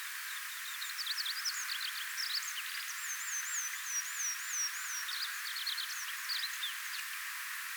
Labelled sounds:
Olive-backed Pipit (Anthus hodgsoni)
- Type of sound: song
- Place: Baikal Ringing Station, Tankhoy, Irkutsk, Russian Federation
- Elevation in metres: 440
- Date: 2018-05-28